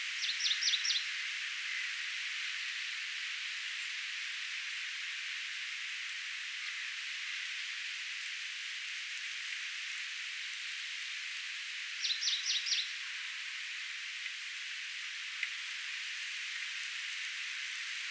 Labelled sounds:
Dusky Warbler (Phylloscopus fuscatus)
- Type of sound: song
- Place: Baikal Ringing Station, Tankhoy, Irkutsk, Russian Federation
- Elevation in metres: 440
- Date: 2018-06-06 08:27